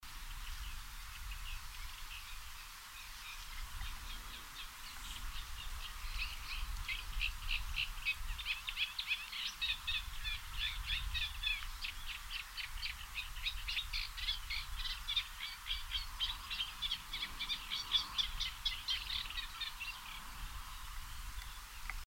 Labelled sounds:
Eurasian Reed Warbler (Acrocephalus scirpaceus)
- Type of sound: song
- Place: Eittinger Weiher, Oberbayern, Bayern, Germany
- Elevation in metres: 440
- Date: 2017-05-19 10:00